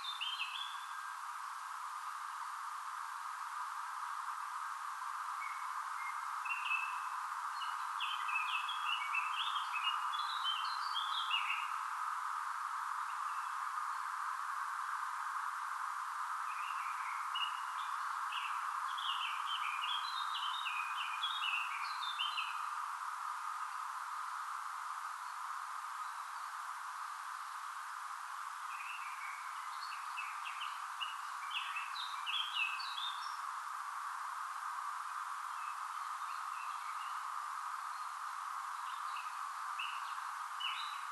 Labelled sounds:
Eurasian Blackcap (Sylvia atricapilla)
- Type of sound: song